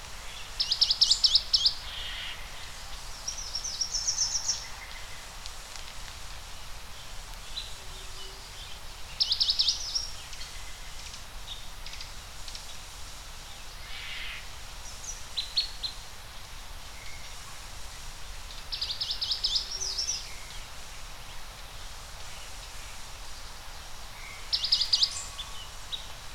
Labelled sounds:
Northern Tufted Flycatcher (Mitrephanes phaeocercus)